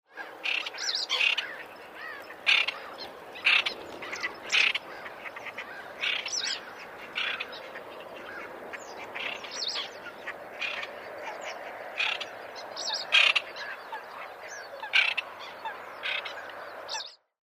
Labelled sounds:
White-winged Tern (Chlidonias leucopterus)
- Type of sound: call, flight call, song
- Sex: male
- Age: adult
- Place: Gmina Cyców, łęczyński, Lubelskie, Poland
- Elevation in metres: 170
- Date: 2020-05-02 11:00